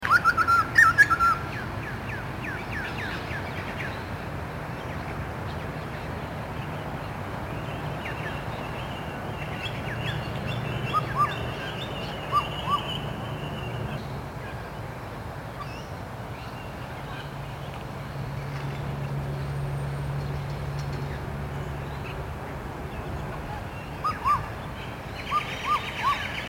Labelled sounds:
Grey Butcherbird (Cracticus torquatus)
- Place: Parkville, Victoria, Australia
- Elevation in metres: 10
- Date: 2021-08-19 09:00
- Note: A bird calling several times from parkland